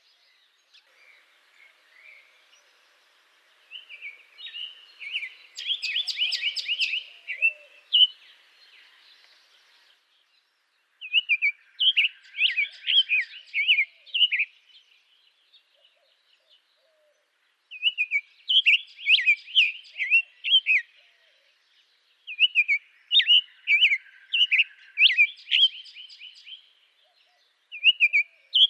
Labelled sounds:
Summer Tanager (Piranga rubra)
- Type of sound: song